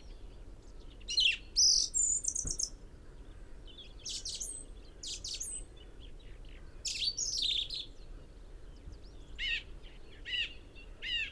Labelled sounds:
Song Thrush (Turdus philomelos)
- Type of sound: song